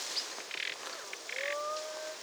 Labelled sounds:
Common Nightingale (Luscinia megarhynchos)
- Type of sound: call
- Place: Ouessant, Finistère, Bretagne, France
- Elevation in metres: 20
- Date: 2020-08-16 09:00